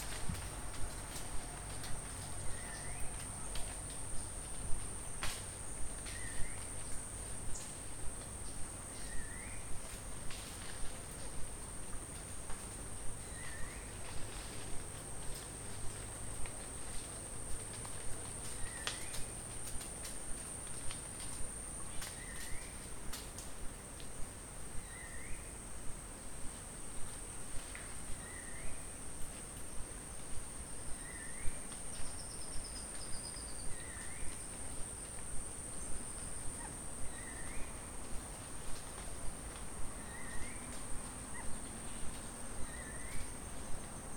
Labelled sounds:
Clay-colored Thrush (Turdus grayi)
- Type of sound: call